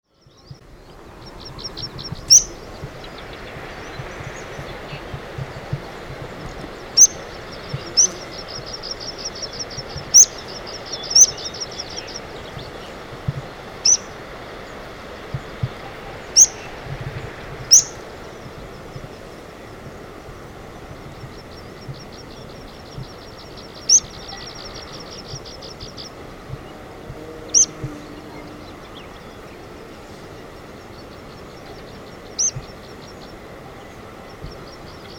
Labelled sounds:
Water Pipit (Anthus spinoletta)
- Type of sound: call
- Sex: male
- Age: adult
- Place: Tregurà, Girona, Catalunya, Spain
- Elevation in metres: 2000
- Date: 2020-06-28 09:00